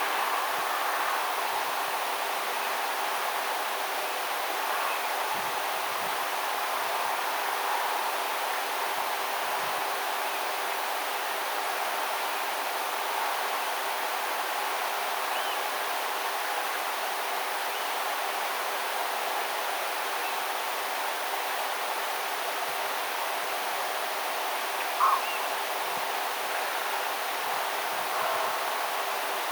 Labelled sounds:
Eurasian Bittern (Botaurus stellaris)
- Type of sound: nocturnal flight call